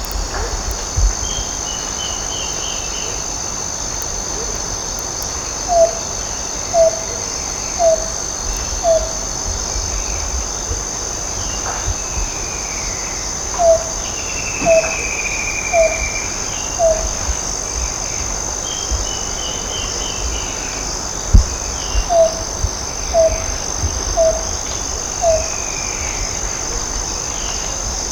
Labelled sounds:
Amazonian Antpitta (Hylopezus berlepschi)
- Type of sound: call